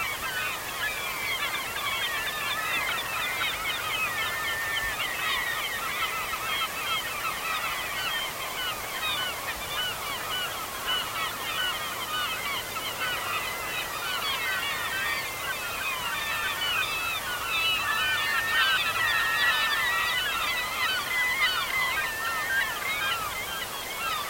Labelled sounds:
American Herring Gull (Larus smithsonianus)
- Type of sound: call